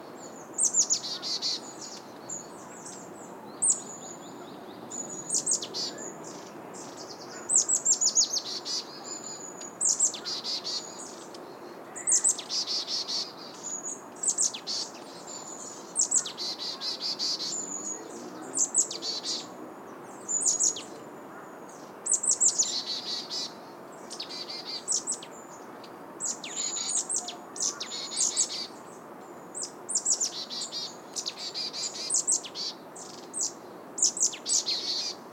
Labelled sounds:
Marsh Tit (Poecile palustris)
- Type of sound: call
- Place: Seoul, Seoul, South Korea
- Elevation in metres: 200
- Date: 2020-06-23 19:06